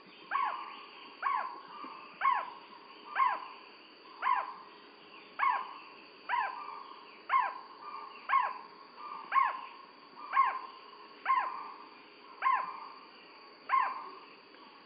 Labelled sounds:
Glittering Kingfisher (Caridonax fulgidus)
- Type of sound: call
- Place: Puarlolo, Flores, Indonesia
- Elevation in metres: 500
- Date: 2017-07-02 07:30